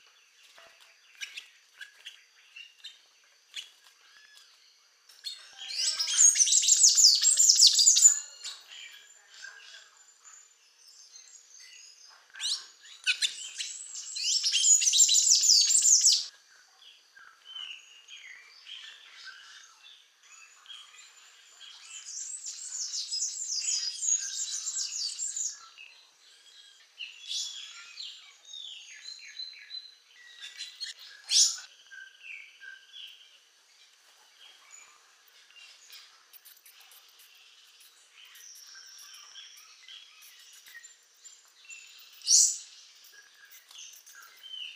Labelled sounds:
Palm Tanager (Thraupis palmarum)